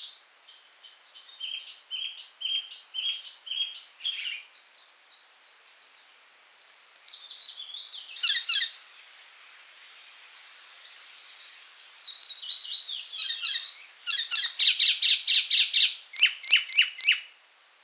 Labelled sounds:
Icterine Warbler (Hippolais icterina)